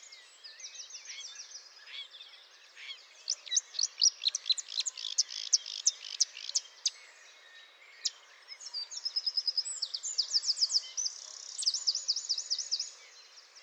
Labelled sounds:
Marsh Warbler (Acrocephalus palustris)